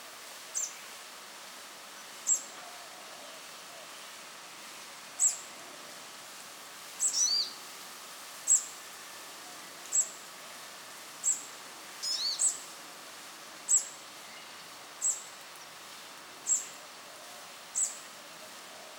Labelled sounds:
Olive-backed Sunbird (Cinnyris jugularis)
- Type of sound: call
- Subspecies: ornatus
- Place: Ancol, Indonesia
- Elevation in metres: 0
- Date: 2019-06-14 15:00
- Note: Single individual (female/immature) calling HPF 1000, -6dB Normalize = -3dB